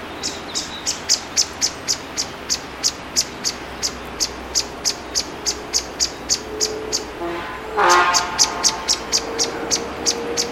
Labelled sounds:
Chestnut Thrush (Turdus rubrocanus)
- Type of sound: call